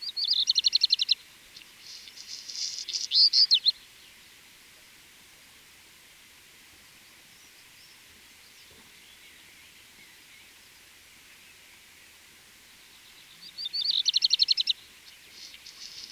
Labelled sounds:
Black Redstart (Phoenicurus ochruros)